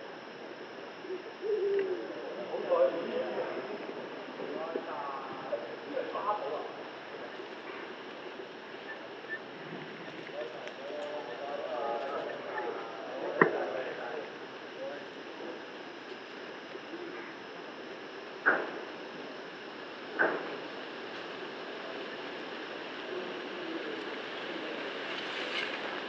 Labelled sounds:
Brown Wood Owl (Strix leptogrammica)
- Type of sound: song